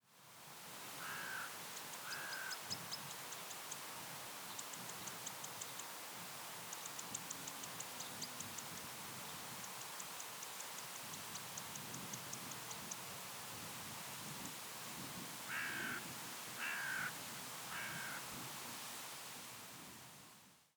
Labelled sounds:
Zitting Cisticola (Cisticola juncidis)
- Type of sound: alarm call
- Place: Gemeinde Koblach (near Koblach), Feldkirch District, Vorarlberg, Austria
- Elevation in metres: 420
- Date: 2022-08-27 11:30